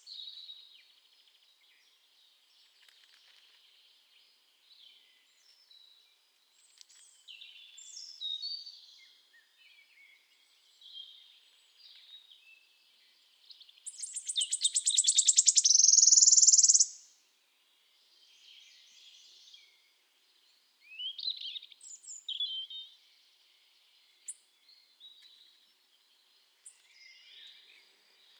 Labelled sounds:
Wood Warbler (Phylloscopus sibilatrix)
- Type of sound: song